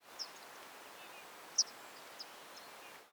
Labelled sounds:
Yellowhammer (Emberiza citrinella)
- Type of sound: flight call
- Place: Sääre, Saaremaa Parish, Saare County, Estonia
- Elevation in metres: 0
- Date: 2022-10-24 08:00